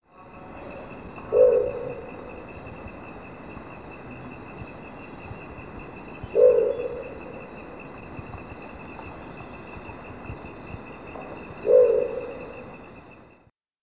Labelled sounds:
Crested Owl (Lophostrix cristata)
- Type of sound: song
- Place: BDFFP, Amazonas state, Brazil
- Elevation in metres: 110